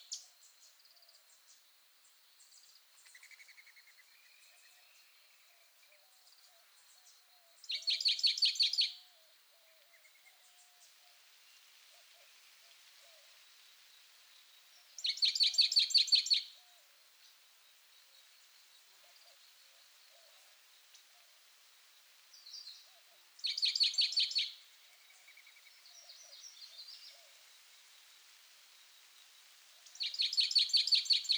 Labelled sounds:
Canyon Towhee (Melozone fusca)
- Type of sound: song